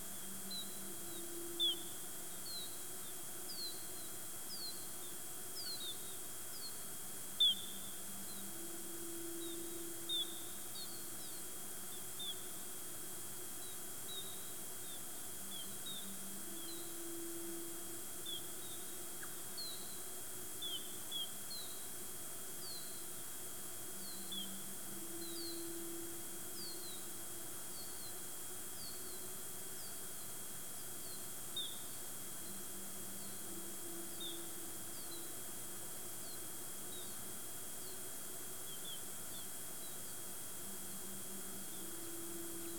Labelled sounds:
Pallas's Mastiff Bat (Molossus molossus)
- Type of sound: echolocation